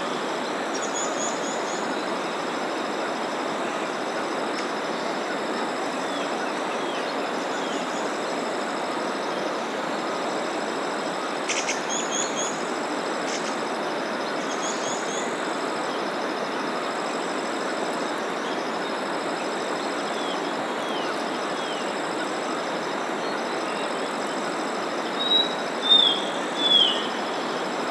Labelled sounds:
Black-winged Cuckooshrike (Lalage melaschistos)
- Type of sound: song